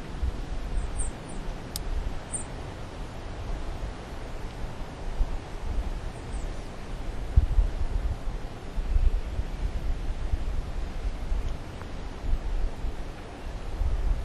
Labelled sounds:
Chestnut-backed Chickadee (Poecile rufescens)
- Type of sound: call